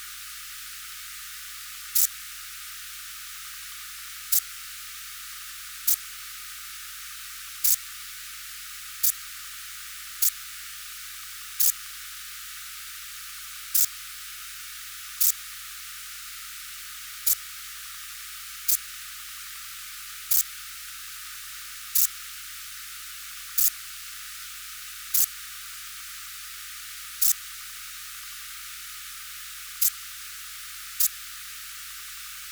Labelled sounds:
Maquis Bush-cricket (Rhacocleis silvestrii)
- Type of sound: calling song